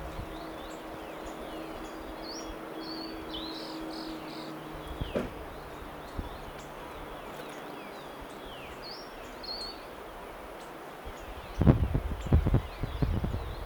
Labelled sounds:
White-eared Sibia (Heterophasia auricularis)
- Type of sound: call
- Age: adult
- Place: Taiwan, Kaohsiung City
- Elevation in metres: 2400
- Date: 2021-04-16 08:05
- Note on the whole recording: Despite the hard-to-neglect Steere's Liocichla's duet in the background, the target of this recording is the 1-noted foraging call of 2-4 White-eared Sibia individuals in a low tree. Frequency between 1,000-9,000Hz